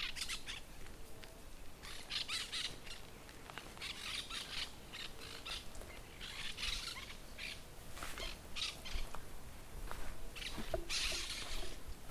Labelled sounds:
Brown-throated Parakeet (Eupsittula pertinax)
- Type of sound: flight call